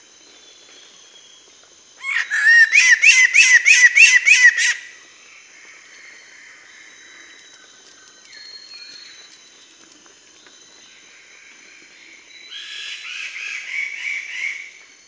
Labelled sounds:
Standardwing (Semioptera wallacii)
- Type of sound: song